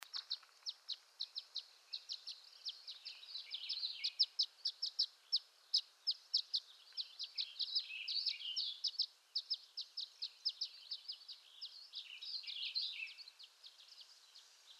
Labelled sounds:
Violet-green Swallow (Tachycineta thalassina)
- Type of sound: flight dawn song
- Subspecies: thalassina
- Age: adult
- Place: Snake Creek, Great Basin N.P., Nevada, United States
- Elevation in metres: 2000
- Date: 2018-06-09 04:54
- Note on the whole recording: single bird in level loops of flight near nesting cottonwood before sunrise, covering more ground than earlier; could be one of the birds recorded earlier; loudest after 0:38; two partial annotations removed, shortening intervals